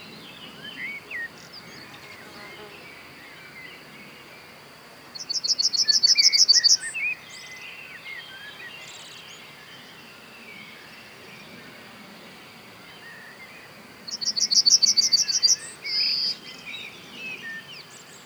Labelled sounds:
Yellowhammer (Emberiza citrinella)
- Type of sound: song